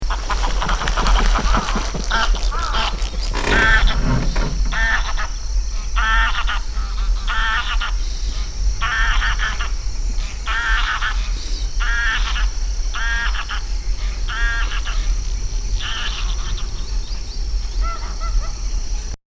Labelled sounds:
Greylag Goose (Anser anser)
- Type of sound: flight call, song
- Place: Kaziranga National Park, Assam, India
- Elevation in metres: 90
- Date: 2015-01-24 09:00
- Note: One man-made noise could not be avoided